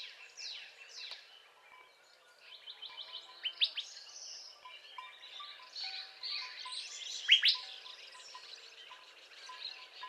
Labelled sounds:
Curve-billed Thrasher (Toxostoma curvirostre)
- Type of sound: call